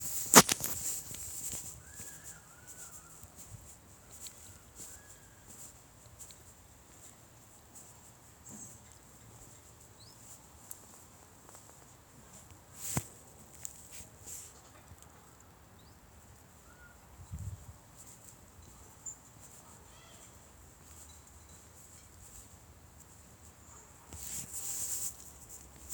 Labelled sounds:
Common Chiffchaff (Phylloscopus collybita)
- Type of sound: call
- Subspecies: collybita
- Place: Gmina Kęty (near Kęty), Powiat oświęcimski, Małopolskie, Poland
- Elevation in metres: 280
- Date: 2023-11-04 14:34
- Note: Late migrant